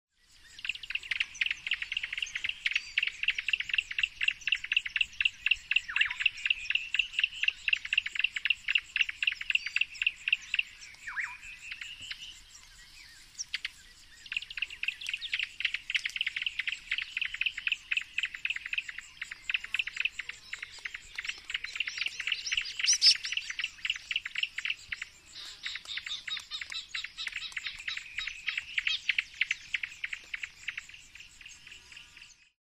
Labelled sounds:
Yellow-breasted Apalis (Apalis flavida)
- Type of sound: song
- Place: Murchison falls National Park, Uganda
- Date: 2022-06-16 08:00